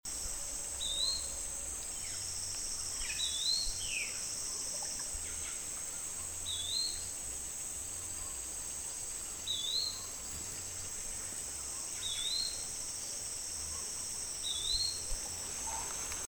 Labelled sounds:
Eastern Wood Pewee (Contopus virens)
- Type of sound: song
- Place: Finca Las Delicias - Valparaíso, Caquetá, Colombia
- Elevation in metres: 240
- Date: 2021-04-04 10:00